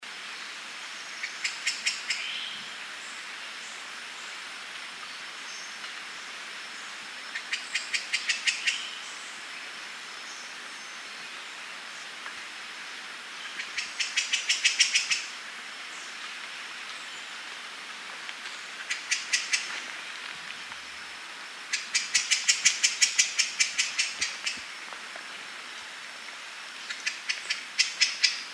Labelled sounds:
Red-crowned Ant Tanager (Habia rubica)
- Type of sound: alarm call, call
- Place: Estação Ecológica de Murici, Murici, Alagoas, Brazil
- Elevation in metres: 580
- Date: 2003-09-24 9:30